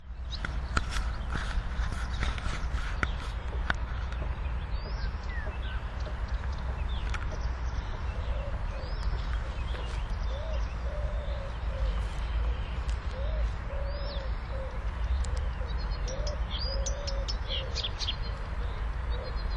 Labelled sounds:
Blyth's Reed Warbler (Acrocephalus dumetorum)
- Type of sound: song
- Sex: male
- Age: adult
- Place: Warzelnicza 02 (near Warszawa), Warszawa, Mazowieckie, Poland
- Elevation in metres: 80
- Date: 2020-06-04 06:43
- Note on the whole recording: different bird than XC565149 (which heard in the background)